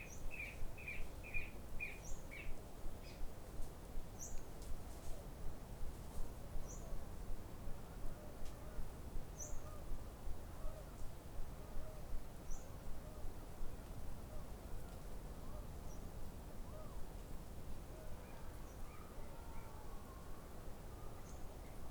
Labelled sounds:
Chatham Snipe (Coenocorypha pusilla)